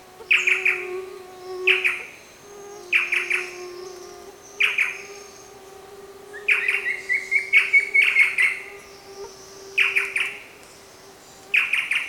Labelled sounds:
Blue-backed Manakin (Chiroxiphia pareola)
- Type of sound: call